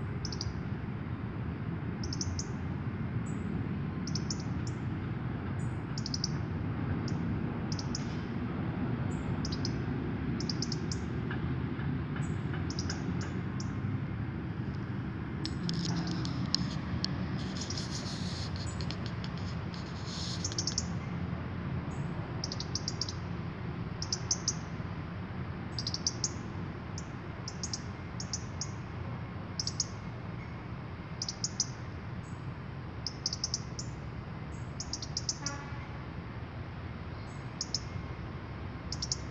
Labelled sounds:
European Robin (Erithacus rubecula)
- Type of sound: call